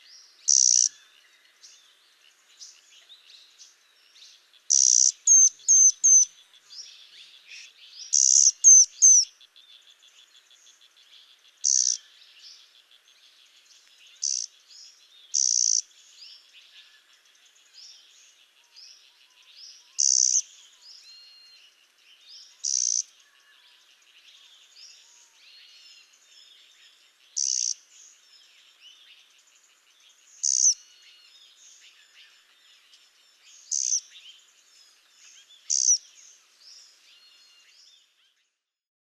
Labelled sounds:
Grey-crowned Prinia (Prinia cinereocapilla)
- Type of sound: song